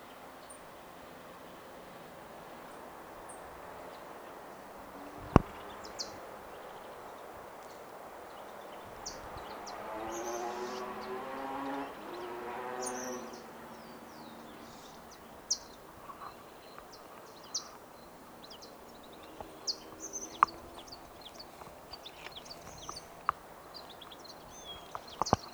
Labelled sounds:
European Goldfinch (Carduelis carduelis)
- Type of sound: song